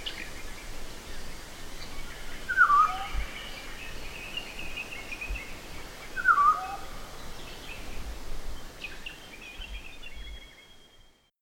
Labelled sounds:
Timor Oriole (Oriolus melanotis)
- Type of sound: song